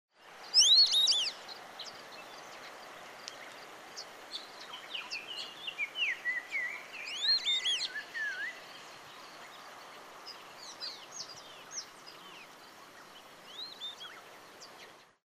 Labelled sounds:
White-faced Whistling Duck (Dendrocygna viduata)
- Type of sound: call
- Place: Kombo South, West Coast Region, Gambia
- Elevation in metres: 10
- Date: 2018-06-27 07:30